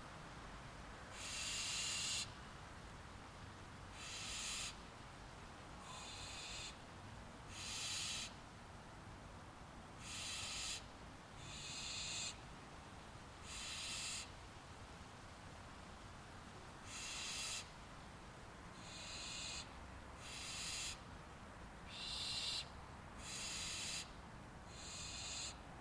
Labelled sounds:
Western Barn Owl (Tyto alba)